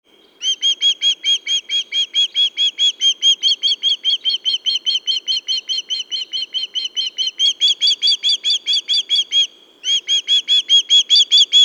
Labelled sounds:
Western Osprey (Pandion haliaetus)
- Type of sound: alarm call
- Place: Hallåsen, Almnäs Hjo Västergötland, Sweden
- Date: 2012-08-13 09:31
- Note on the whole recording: Call from a fledged juvenil on nest